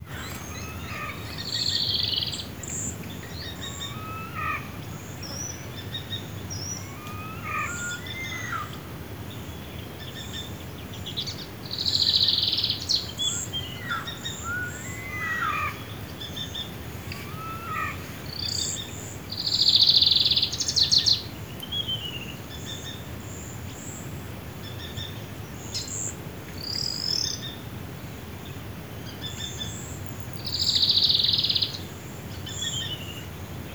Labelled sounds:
Lesson's Seedeater (Sporophila bouvronides)
- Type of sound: song
- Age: adult
- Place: Camarones, Municipio Riohacha, La Guajira, Colombia
- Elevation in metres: 10
- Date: 2023-10-09 07:30